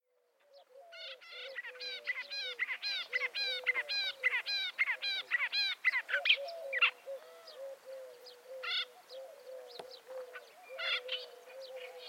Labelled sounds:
Basra Reed Warbler (Acrocephalus griseldis)
- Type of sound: song
- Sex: male
- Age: adult
- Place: Bab al Shams - desert lake, United Arab Emirates
- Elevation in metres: 60
- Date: 2020-05-29 13:00
- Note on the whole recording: Singing male low in small reedbed; invisible when singing but in small dense stand very close to water. Recording made by leaving recorder on shore by reedbed edge where the bird was singing a few metres away. This species is an extremely rare migrant through the UAE and this is the first one recorded singing. Some talking in background so High Pass filter at 500Hz/12db applied to reduce effect of this, and wind hum. Same individual as featured in XC563141, XC563143, XC563145, XC563146. Surprisingly varied repertoire of notes, some quite shrill and unpredictable for a large Acrocephalus, are evident here. I am not sure if the notes given repeatedly at 0:08, 0:10 up to approximately 0:20 are actually the call rather than the song or actually the call